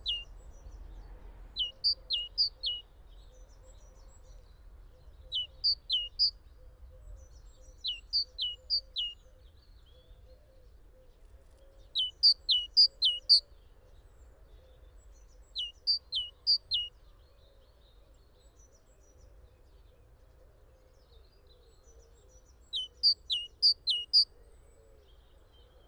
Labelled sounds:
Great Tit (Parus major)
- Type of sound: call